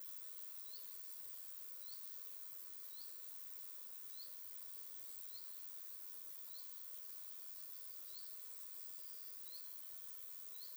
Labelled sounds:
Common Chiffchaff (Phylloscopus collybita)
- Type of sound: call, song
- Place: Bobingen / Schwettinger -in Bayern, Germany
- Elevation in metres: 516
- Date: 2018-07-20
- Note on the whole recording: " ..& tret calls" -- at a little heath with trees and bushes ...recorded with a cheap chinese audio-spystick, that was fastened there, at a chain-link fence of a afforest area, ....20 cm above ground ... "...so at this place are quite loud to hear various grasshoppers : ...mainly e.g.: upland green grasshopper [Tettigonia cantans] -- & : meadow grasshopper [Pseudochorthippus parallelus, syn.: Chorthippus parallelus] .. grasshoppers: perhaps to the two grasshoppers additive: 'great green bush cricket [Tettigonia viridissima]', too [!!?]. .. -sound was trapped- .. for 3 days --Wednesday 18.07. - Saturday 21.07.2018 -- place: (( KUSApoleWOIDsanktuAT037 )) . -....(( SANKTU-Hege!! )) date/time now: Friday 20.07.2018 at 4 am MEZ - ...till 2 p.m. MEZ .. 20.07.2018 . the analyze of these birds, so isn't shure...cause all NOT SEEN ! here: -- grashoppers now: are showing this noon activty time now: noon background noise can be some times: traffic noise & plane & rodent & rattl of the fence . ... all birds of this timer-session ---heath 07.2018--- see here . ... hearing the sound: regulate volume not too loud .... ... plus my former recordings at this place - heath -are here